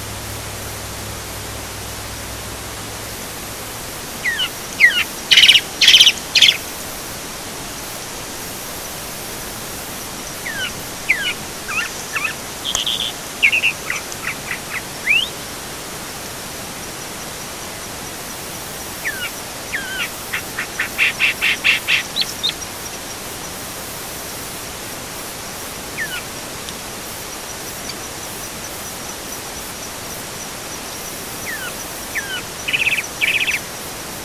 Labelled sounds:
Chalk-browed Mockingbird (Mimus saturninus)
- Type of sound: call